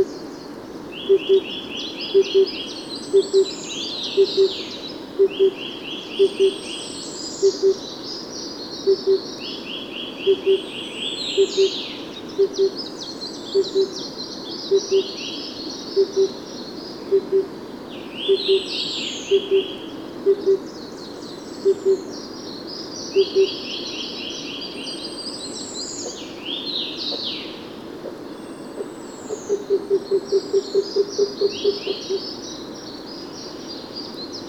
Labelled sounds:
Oriental Cuckoo (Cuculus optatus)
- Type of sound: song